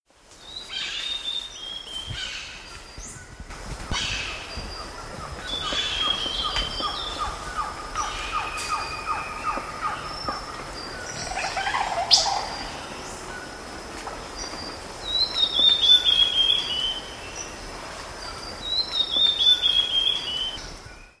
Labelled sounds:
Amazonian Grosbeak (Cyanoloxia rothschildii)
- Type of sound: song
- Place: La Escalera, Bolívar, Venezuela
- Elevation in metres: 1400
- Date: 2015-02-01 00:00